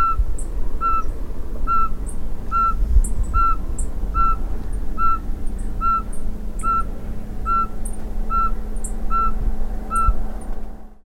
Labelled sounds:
Yungas Pygmy Owl (Glaucidium bolivianum)
- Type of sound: Call?